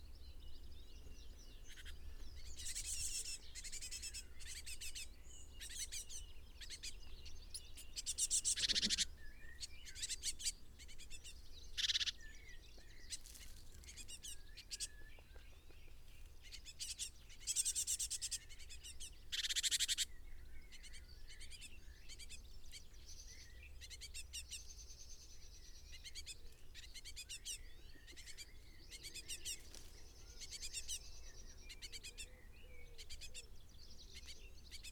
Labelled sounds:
Great Tit (Parus major)
- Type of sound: call, flight call
- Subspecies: newtoni
- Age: adult, juvenile
- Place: Ryedale District, (near Helperthorpe), North Yorkshire, England, United Kingdom
- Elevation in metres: 80
- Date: 2020-06-17 08:34